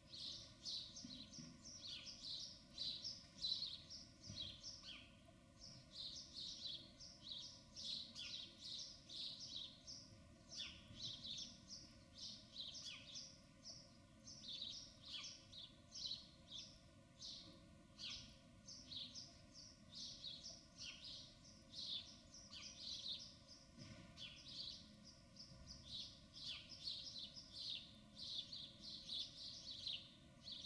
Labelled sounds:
House Sparrow (Passer domesticus)